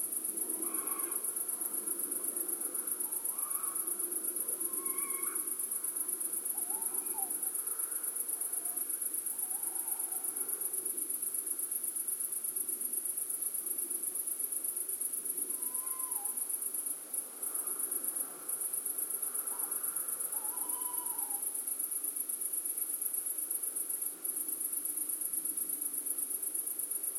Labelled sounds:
Tawny Owl (Strix aluco)
- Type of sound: call